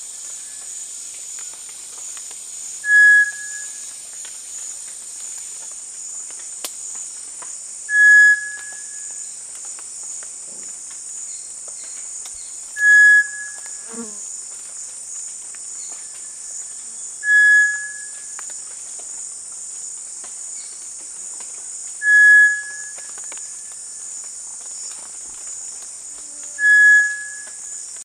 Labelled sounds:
Cinereous Tinamou (Crypturellus cinereus)
- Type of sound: song